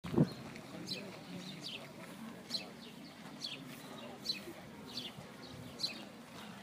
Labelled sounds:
House Sparrow (Passer domesticus)
- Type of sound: call
- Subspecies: domesticus
- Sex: male
- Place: Kentrikos Tomeas Athinon (near Athina), Attica, Attica, Greece
- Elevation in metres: 100
- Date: 2017-03-22 11:30